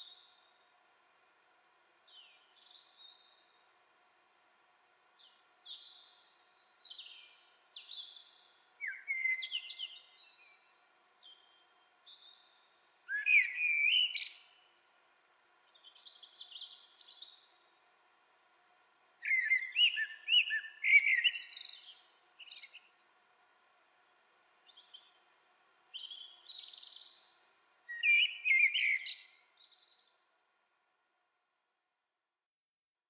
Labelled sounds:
Common Blackbird (Turdus merula)
- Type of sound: dawn song